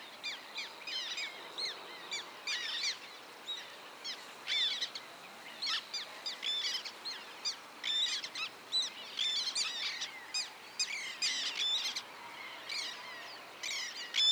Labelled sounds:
Black Tern (Chlidonias niger)